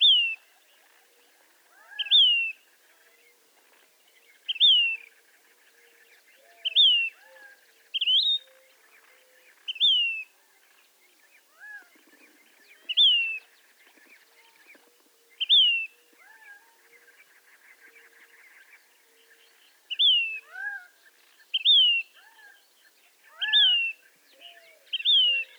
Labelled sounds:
Say's Phoebe (Sayornis saya)
- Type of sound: song